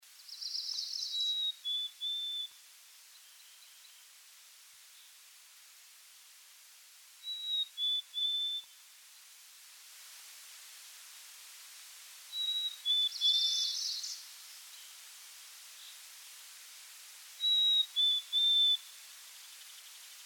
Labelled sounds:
Mountain Chickadee (Poecile gambeli)
- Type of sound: song
- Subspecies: inyoensis
- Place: Wyman Canyon, White Mountains, Inyo, California, United States
- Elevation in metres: 2400
- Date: 1995-06-03